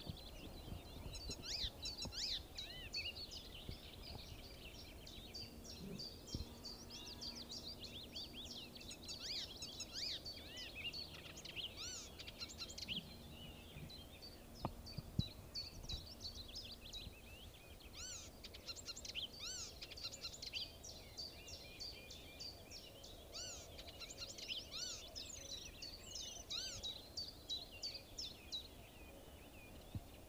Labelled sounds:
Marsh Warbler (Acrocephalus palustris)
- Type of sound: song